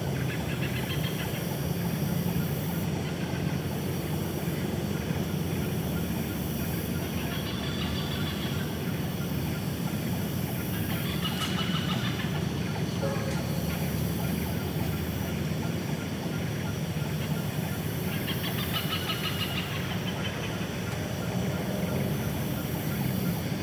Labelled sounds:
Oriental Pied Hornbill (Anthracoceros albirostris)
- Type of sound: call